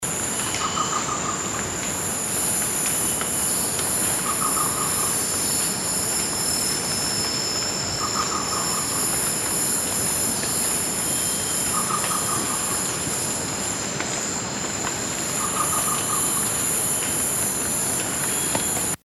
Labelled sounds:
Choco Trogon (Trogon comptus)
- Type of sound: call
- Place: Esmeraldas: right bank Rio Santiago, above Estero Pote 7 km E Playa de Oro, Ecuador
- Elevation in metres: 150
- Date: 1999-10-18 8:55